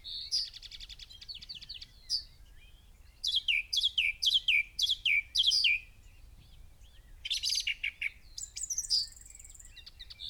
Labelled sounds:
Song Thrush (Turdus philomelos)
- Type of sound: song